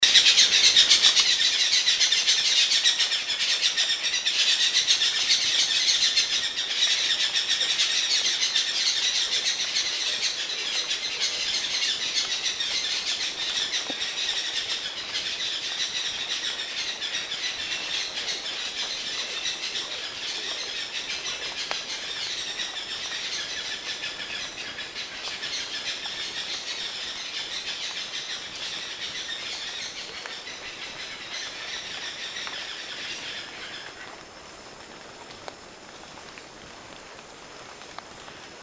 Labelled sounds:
Roviana Rail (Hypotaenidia rovianae)
- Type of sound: song
- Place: near Hambere, Kolombangara, New Georgia Group, Western Province, Solomon Islands
- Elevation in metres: 20
- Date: 2015-09-09 06:52